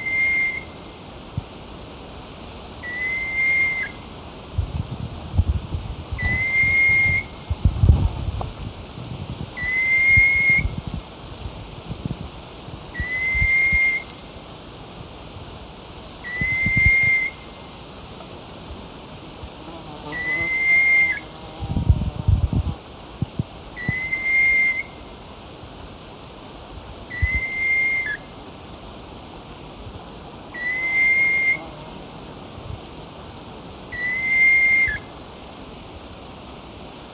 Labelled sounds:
Bicolored Antpitta (Grallaria rufocinerea)
- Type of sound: song